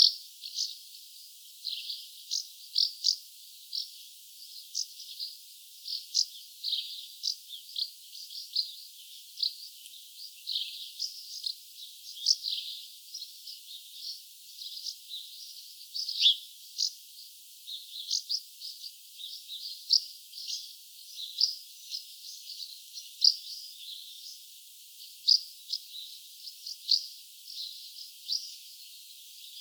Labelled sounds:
Common House Martin (Delichon urbicum)
- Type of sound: call